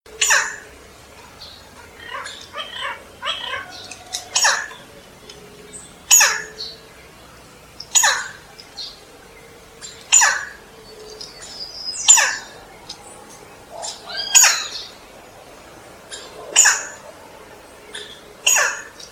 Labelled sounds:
Robust Woodpecker (Campephilus robustus)
- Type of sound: call
- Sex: female, male
- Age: adult
- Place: Laurentino, Santa Catarina, Brazil
- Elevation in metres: 380
- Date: 2019-11-17 08:30